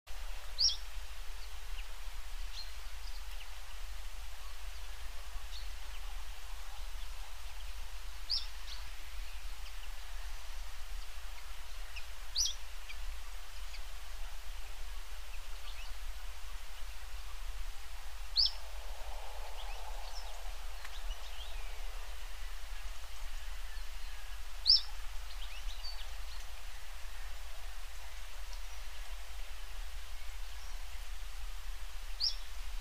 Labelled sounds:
Common Chiffchaff (Phylloscopus collybita)
- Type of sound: call
- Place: arroyo algarbe, hinojos, huelva, andalucía, Spain
- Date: 2016-11-07